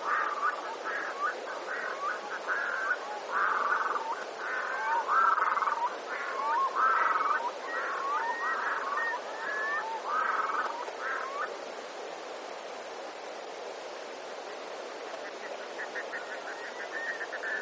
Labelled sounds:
Red-throated Loon (Gavia stellata)
- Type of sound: call